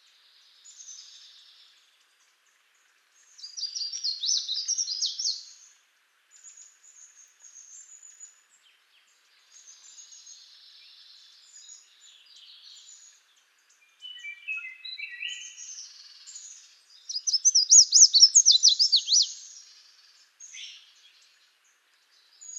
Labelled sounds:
Red-faced Warbler (Cardellina rubrifrons)
- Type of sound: song